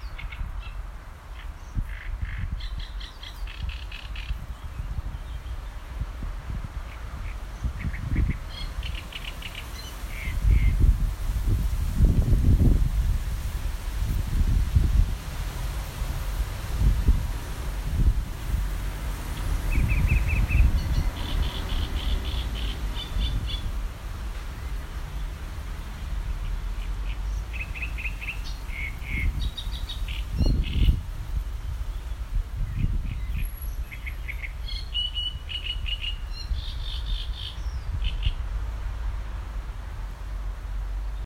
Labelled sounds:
Great Reed Warbler (Acrocephalus arundinaceus)
- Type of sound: song